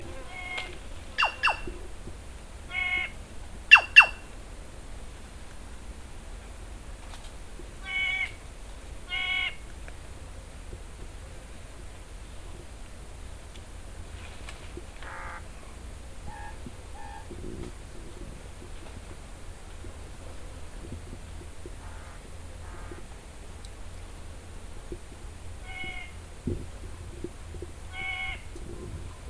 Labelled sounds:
Plush-crested Jay (Cyanocorax chrysops)
- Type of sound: call
- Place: Panga Research Station, Minas Gerais, Brazil
- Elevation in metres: 700
- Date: 2011-05-17 11:00